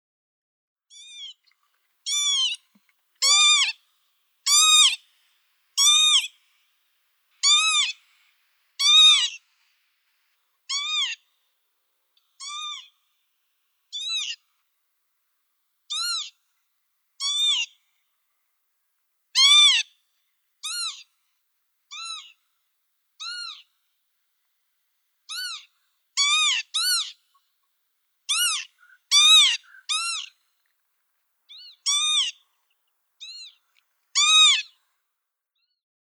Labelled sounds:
Northern Lapwing (Vanellus vanellus)
- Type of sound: alarm call
- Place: Hjellum, Stange, Norway
- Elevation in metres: 140
- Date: 2013-07-06 22:00